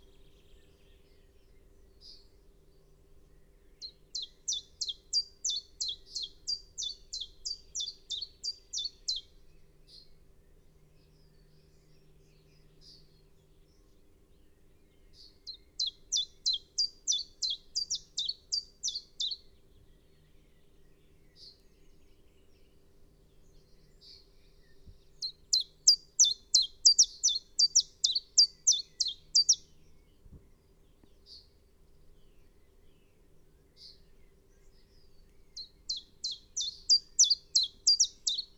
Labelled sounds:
Common Chiffchaff (Phylloscopus collybita)
- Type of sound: song